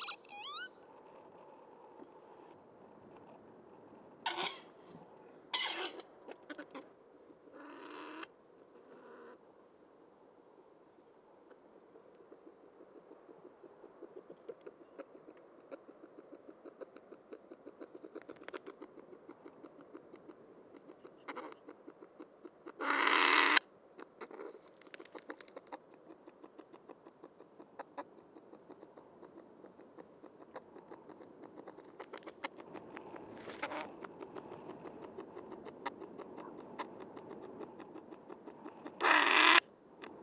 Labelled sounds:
Grey Partridge (Perdix perdix)
- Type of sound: song